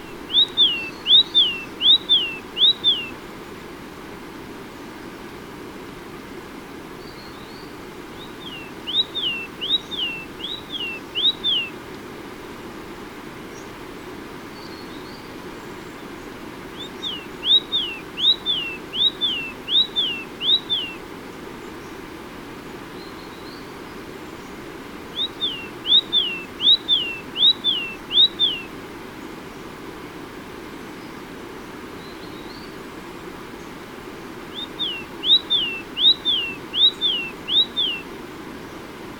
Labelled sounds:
Green-backed Tit (Parus monticolus)
- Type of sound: song